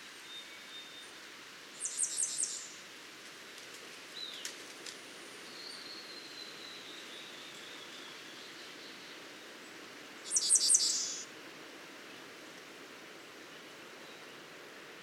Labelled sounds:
Peg-billed Finch (Acanthidops bairdi)
- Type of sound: song